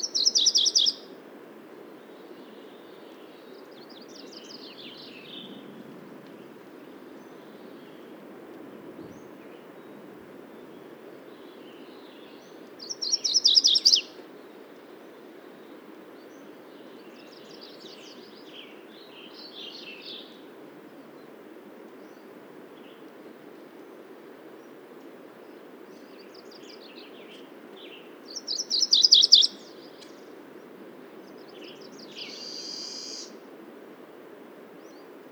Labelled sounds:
MacGillivray's Warbler (Geothlypis tolmiei)
- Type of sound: song